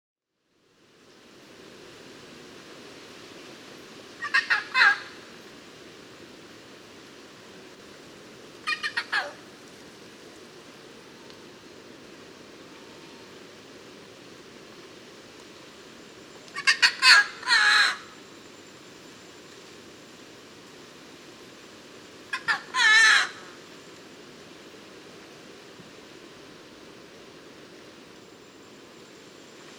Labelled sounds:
Red-throated Caracara (Ibycter americanus)